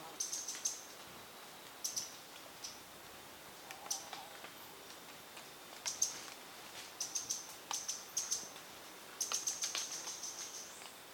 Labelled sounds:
Black Inca (Coeligena prunellei)
- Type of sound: flight call
- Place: Gambita, Santander, Colombia
- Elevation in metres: 2300
- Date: 2019-03-24 08:20